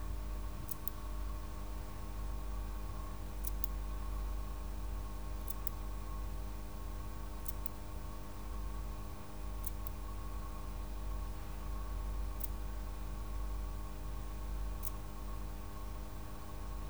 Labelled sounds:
Stictophaula armata
- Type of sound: calling song, female song
- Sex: female, male
- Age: adult
- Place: Chiang Mai, foothills of Doi Suthep, Huei Kaeo to Monthatarn Waterfall, Thailand
- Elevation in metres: 400
- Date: 1993-04-08
- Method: studio recording
- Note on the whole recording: Filename: star9306_125.wav; tape no.: KG1/1993; oder anderes Tier; Maennchen beginnt leise und steigert sich - Weibchenantwort